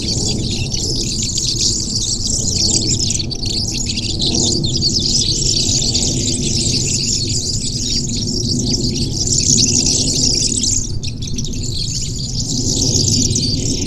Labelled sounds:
Corn Bunting (Emberiza calandra)